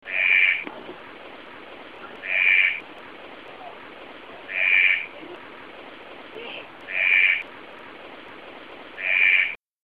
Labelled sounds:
Green-billed Toucan (Ramphastos dicolorus)
- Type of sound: call
- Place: Distrito São Luis, Londrina, Paraná, Brazil
- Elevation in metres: 400
- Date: 2009-12-25 15:47